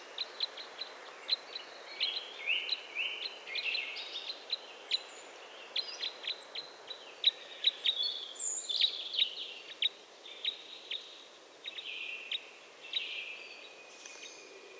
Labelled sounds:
Red Crossbill (Loxia curvirostra)
- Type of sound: flight call
- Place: Grande-Rivière Château, Jura, Bourgogne-Franche-Comté, France
- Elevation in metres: 1100
- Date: 2021-04-05 07:00